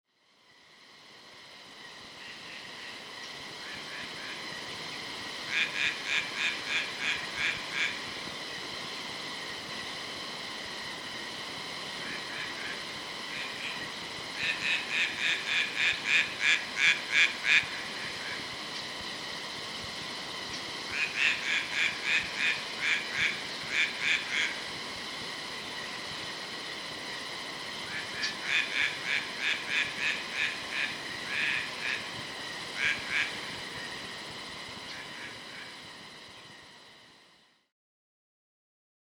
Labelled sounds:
Palawan Crow (Corvus pusillus)
- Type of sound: call
- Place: Palawan, Philippines
- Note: Frog-like